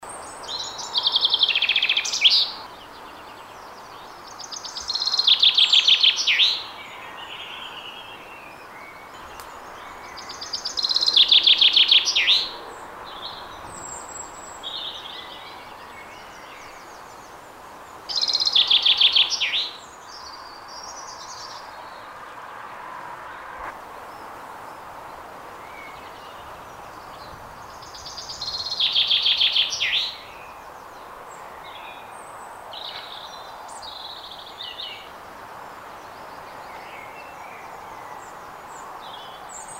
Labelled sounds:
Common Chaffinch (Fringilla coelebs)
- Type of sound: song
- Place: Champany Inn, Linlithgow, Falkirk, Scotland, United Kingdom
- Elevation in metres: 70
- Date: 2013-05-12 06:00